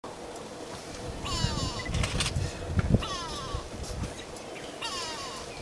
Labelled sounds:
Grey Go-away-bird (Crinifer concolor)
- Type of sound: call, song
- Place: Kruger Park, Ehlanzeni, Mpumalanga, South Africa
- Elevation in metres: 160
- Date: 2016-05-20 08:00